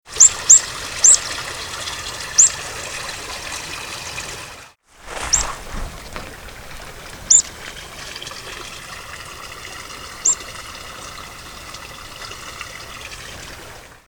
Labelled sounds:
European Rock Pipit (Anthus petrosus)
- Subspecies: petrosus